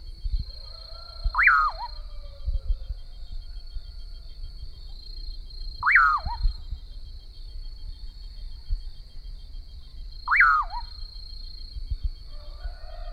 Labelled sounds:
Pauraque (Nyctidromus albicollis)
- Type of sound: song